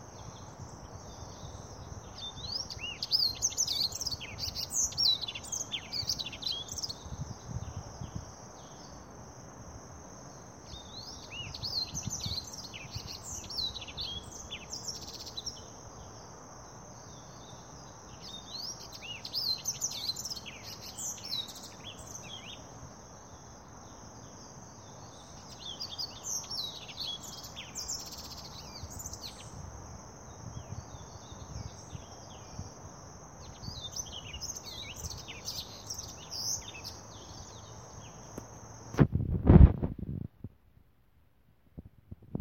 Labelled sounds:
Streaky Seedeater (Crithagra striolata)
- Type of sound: song